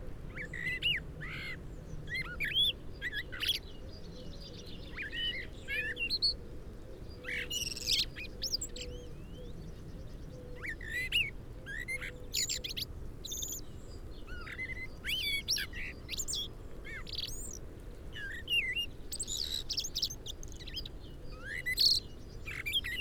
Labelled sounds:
Common Blackbird (Turdus merula)
- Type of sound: song